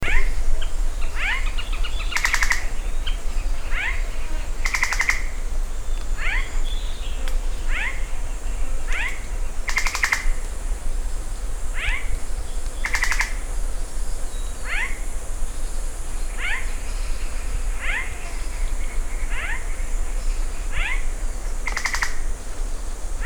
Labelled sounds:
Rufous Vanga (Schetba rufa)
- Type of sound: call, bill snaps
- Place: Ampijoroa Station, Ankarafonsika NP, Mahajanga Prov., Madagascar
- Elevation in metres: 70
- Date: 2020-12-20 09:48